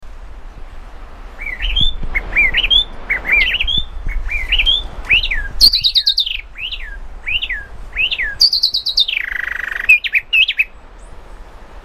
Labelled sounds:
Bar-winged Wood Wren (Henicorhina leucoptera)
- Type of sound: song
- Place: Alto Nieve, east of Abra Patricia, San Martín, Peru
- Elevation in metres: 1900
- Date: 2006-09-23 06:00
- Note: Same two birds as rec, at an arm's length!